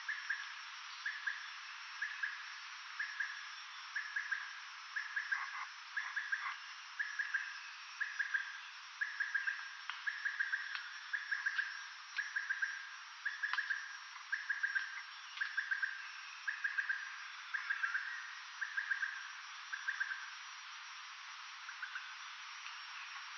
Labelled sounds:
Speckled Tinkerbird (Pogoniulus scolopaceus)
- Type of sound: song
- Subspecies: flavisquamatus
- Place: Ngogo Research Camp, Kibale National Park, Kabarole, Western Region, Uganda
- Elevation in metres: 1400
- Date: 2013-03-03 08:15
- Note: Missed the beginning of the song